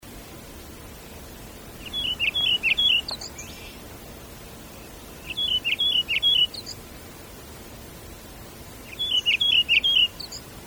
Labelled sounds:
Chiguanco Thrush (Turdus chiguanco)
- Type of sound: song
- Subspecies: anthracinus
- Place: Catamarca: between Las Juntas and La Silleta, Argentina
- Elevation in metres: 2000
- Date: 2022-11-23 20:14